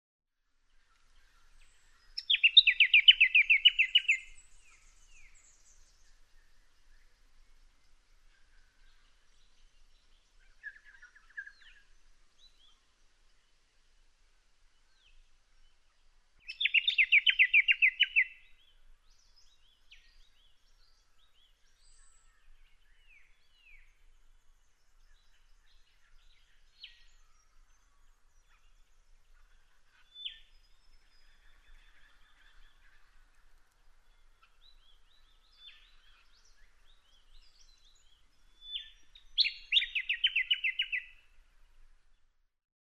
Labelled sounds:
Yellow-faced Honeyeater (Caligavis chrysops)
- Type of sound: song
- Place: Dunach Nature Conservation Reserve, Victoria, Australia
- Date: 2023-10-14 07:00